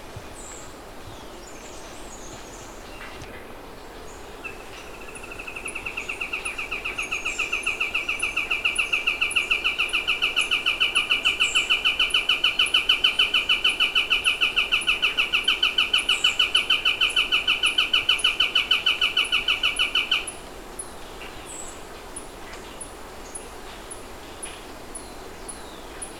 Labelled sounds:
Narino Tapaculo (Scytalopus vicinior)
- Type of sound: song